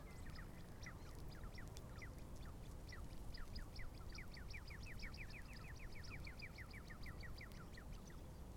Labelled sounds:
Common Shelduck (Tadorna tadorna)
- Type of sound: call
- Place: Arrondissement Sint-Niklaas (near Kruibeke), East Flanders, Flanders, Belgium
- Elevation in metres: 0
- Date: 2024-04-13 19:30
- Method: in the hand
- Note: 6 individuals calling each other in a small lake